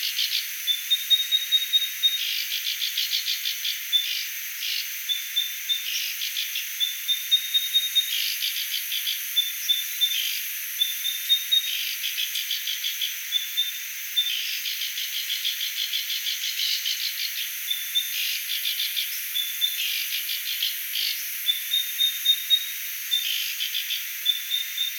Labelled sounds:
Sharpe's Akalat (Sheppardia sharpei)
- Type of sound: alarm call
- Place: Vikongwa camp and general area, Ndundulu, Udzungwa Mts, Tanzania
- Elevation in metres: 1385
- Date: 2018-11-03 11:15
- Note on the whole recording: Volume increase and high pass filter applied using Audacity. Two different call types can be heard - the constant "di-di-di/dy-dy-dy" (5 to 7 notes - most often) and the longer more harsh call type (many notes)